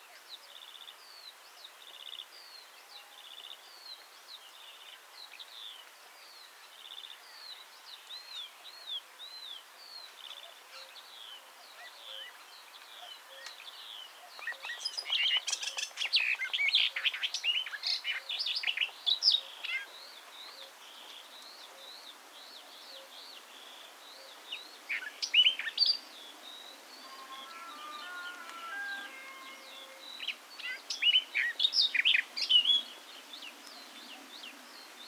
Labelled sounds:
Barred Warbler (Curruca nisoria)
- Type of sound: song